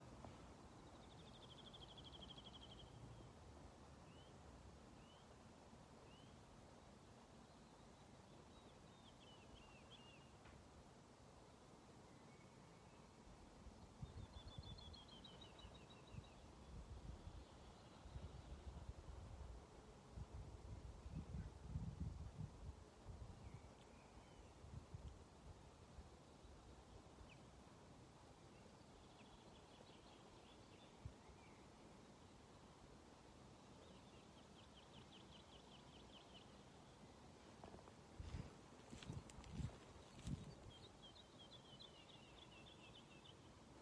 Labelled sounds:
Woodlark (Lullula arborea)
- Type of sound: song
- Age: adult
- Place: Uppsala Rosendals torg (near Uppsala), Uppsala, Uppsala län, Sweden
- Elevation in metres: 40
- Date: 2022-06-20 21:07
- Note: Rural area next to a forest with some gravel piles and a small drain